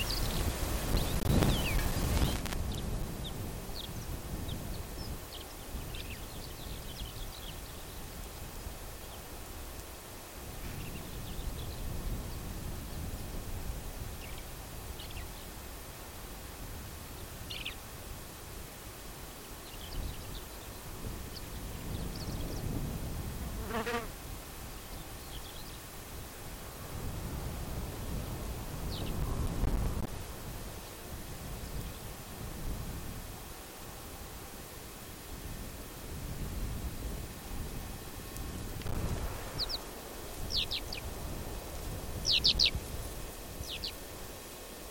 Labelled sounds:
Asian Short-toed Lark (Alaudala cheleensis)
- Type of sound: song